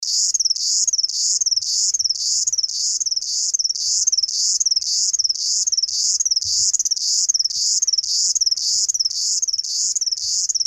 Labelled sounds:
River Warbler (Locustella fluviatilis)
- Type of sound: song
- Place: Stöyle, Möre og Romsdal, Norway
- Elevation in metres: 13
- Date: 2011-06-15
- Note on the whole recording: The song is very, very untypical!